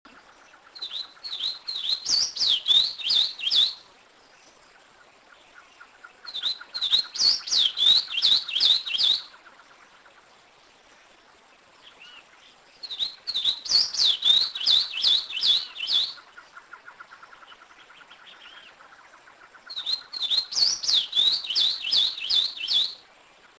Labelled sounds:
Red-breasted Chat (Granatellus venustus)
- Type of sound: song
- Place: Camino Secundaria Singayta, Nayarit, Mexico
- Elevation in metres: 70
- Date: 2014-06-18 07:00